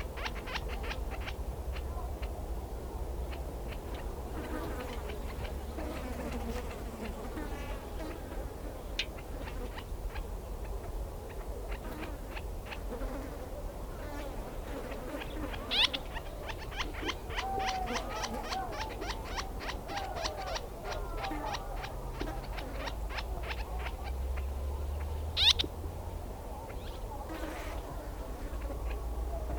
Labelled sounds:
Scissor-tailed Kite (Chelictinia riocourii)